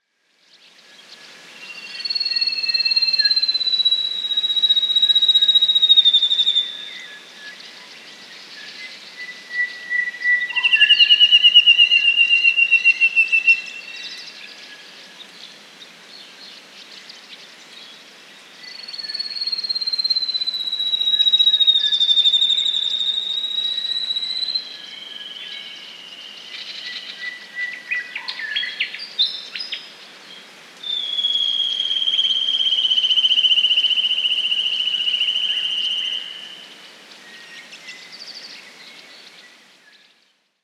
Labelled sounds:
Rufous Songlark (Cincloramphus mathewsi)
- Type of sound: song
- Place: Flinders Ranges, South Australia, Australia
- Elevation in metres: 280
- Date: 2016-09-03 07:30